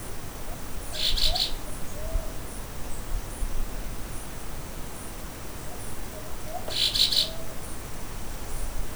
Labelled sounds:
Chestnut-bellied Euphonia (Euphonia pectoralis)
- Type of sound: song
- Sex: male
- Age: adult
- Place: Bocaina de Minas, Minas Gerais, Brazil
- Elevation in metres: 1100
- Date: 2023-07-12 07:00